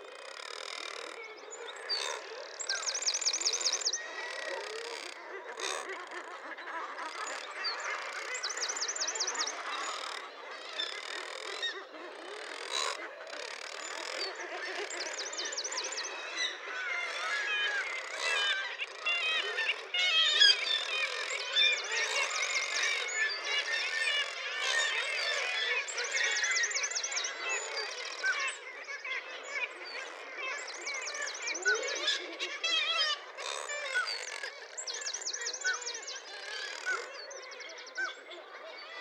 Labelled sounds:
Razorbill (Alca torda)
- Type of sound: call